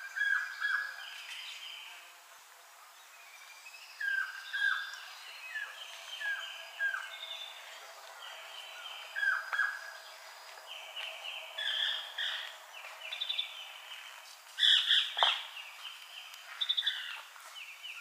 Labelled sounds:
Collared Trogon (Trogon collaris)